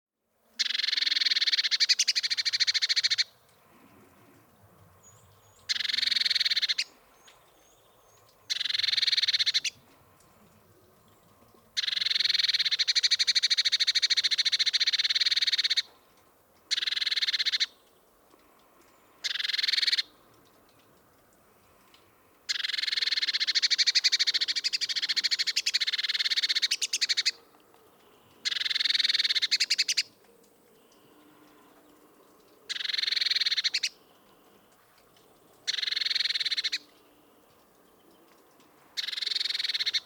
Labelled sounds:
Eurasian Blue Tit (Cyanistes caeruleus)
- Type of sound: song
- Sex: male
- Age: adult
- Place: Stange, Hedmark, Norway
- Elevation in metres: 150
- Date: 2023-03-20 15:38